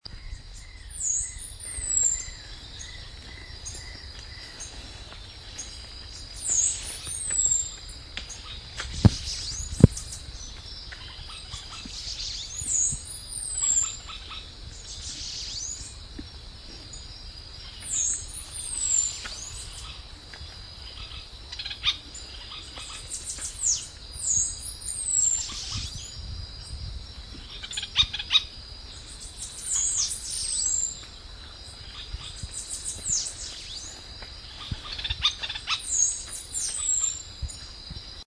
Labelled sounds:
Half-collared Sparrow (Arremon semitorquatus)
- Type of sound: song
- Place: Perequê - Angra dos Reis - RJ, Brazil
- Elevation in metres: 50
- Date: 2006-09-10 8:30